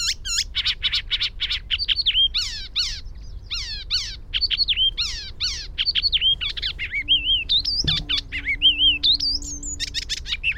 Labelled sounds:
Icterine Warbler (Hippolais icterina)
- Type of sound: song